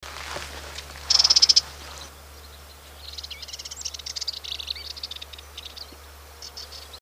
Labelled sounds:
Rüppell's Warbler (Curruca ruppeli)
- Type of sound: Call
- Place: Badavut, Ayvalık, Turkey
- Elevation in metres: 10
- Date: 2012-04-07 10:30